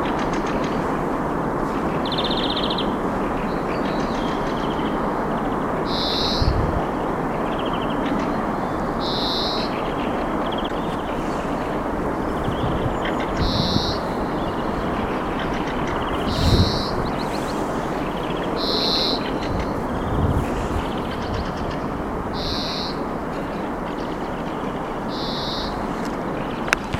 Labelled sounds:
European Greenfinch (Chloris chloris)